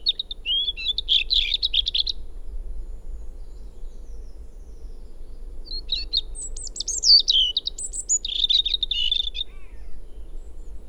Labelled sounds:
European Robin (Erithacus rubecula)
- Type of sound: song